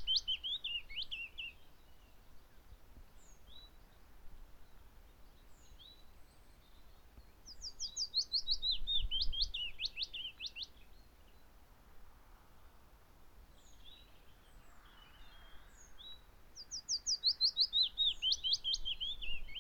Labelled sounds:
Willow Warbler (Phylloscopus trochilus)
- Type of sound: song